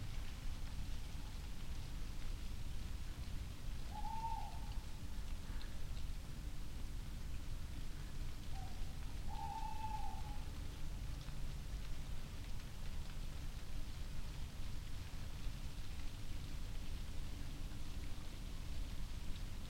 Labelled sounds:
Tawny Owl (Strix aluco)
- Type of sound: call